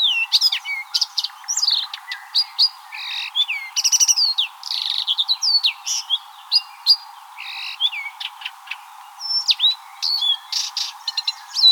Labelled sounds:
Blyth's Reed Warbler (Acrocephalus dumetorum)
- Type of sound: song